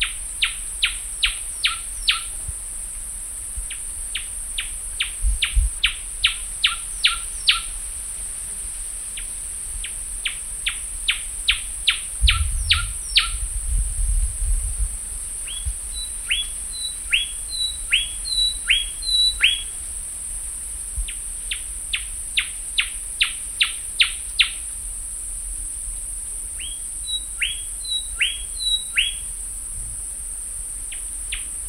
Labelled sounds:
Rusty-breasted Whistler (Pachycephala fulvotincta)
- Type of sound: song